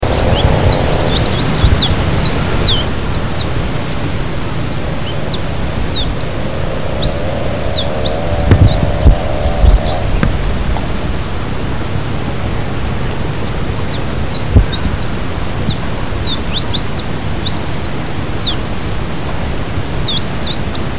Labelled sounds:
Everett's White-eye (Zosterops everetti)
- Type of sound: call
- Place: Tawi-Tawi, Sulu Archipelago, Philippines
- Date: 1995-01-08
- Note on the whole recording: Bird singing against a motor